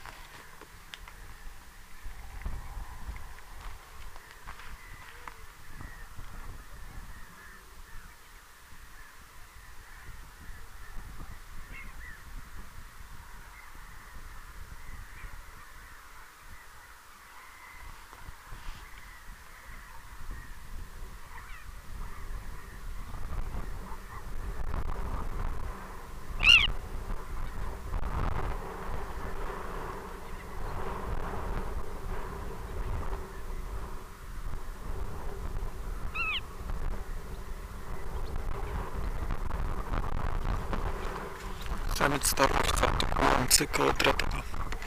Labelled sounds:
Western Marsh Harrier (Circus aeruginosus)